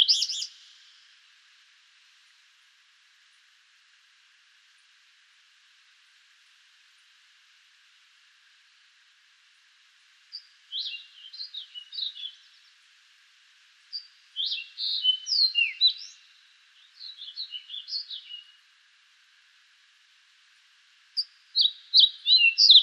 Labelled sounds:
Slate-colored Fox Sparrow (Passerella schistacea)